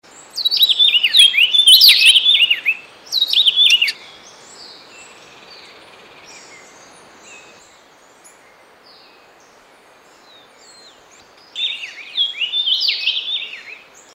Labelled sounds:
Grey-breasted Wood Wren (Henicorhina leucophrys)
- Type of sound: song
- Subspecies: collina
- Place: Estación Biológica Las Cruces, San Vito de Coto Brus, Puntarenas, Costa Rica
- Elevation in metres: 1500
- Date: 2012-07-05